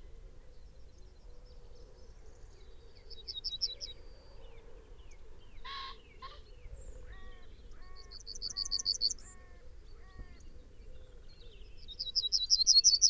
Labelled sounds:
Yellowhammer (Emberiza citrinella)
- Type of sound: song